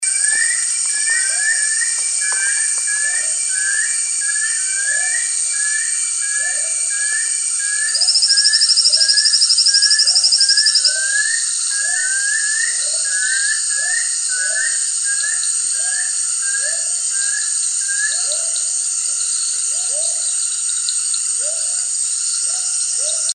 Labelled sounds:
Uniform Crake (Amaurolimnas concolor)
- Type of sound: song
- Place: Sacha Lodge, Sucumbios, Ecuador
- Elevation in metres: 240
- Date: 2016-02-15 18:00
- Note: Song duet in response to whistled imitation from two unseen birds in dense understory with wet floor in lodge compound at dusk